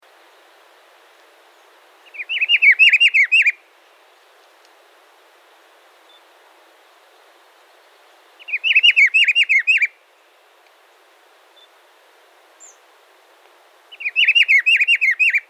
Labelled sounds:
Rufous-browed Peppershrike (Cyclarhis gujanensis)
- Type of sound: song
- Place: Parna Caparaó, Alto Caparaó, Minas Gerais, Brazil
- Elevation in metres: 1900
- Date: 2016-10-30 09:30
- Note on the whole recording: A couple (probably) next to nest in the Trilha do Aurelio (Cloud forest)